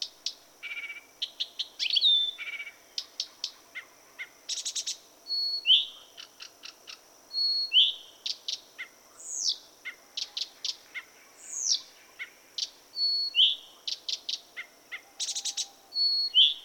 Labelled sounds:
Blyth's Reed Warbler (Acrocephalus dumetorum)